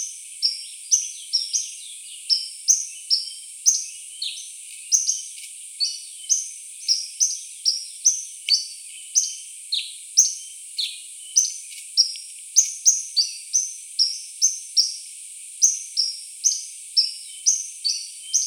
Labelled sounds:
White-tailed Crested Flycatcher (Elminia albonotata)
- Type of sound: song